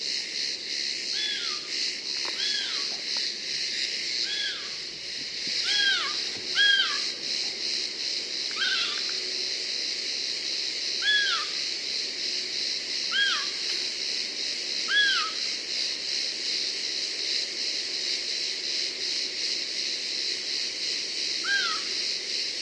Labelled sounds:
Eurasian Scops Owl (Otus scops)
- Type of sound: alarm call
- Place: Bernalda, Provincia di Matera, Basilicata, Italy
- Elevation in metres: 10
- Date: 2018-08-03 05:00
- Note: Recording filtered at < 1000 Hz (6dB) and > 4000 Hz. Gave call when flying away from observer. Perched on trees before disappearing. Habitat: pine plantation